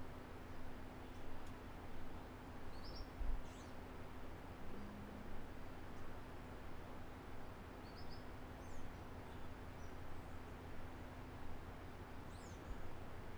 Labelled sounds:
Amazonian Umbrellabird (Cephalopterus ornatus)
- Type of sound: song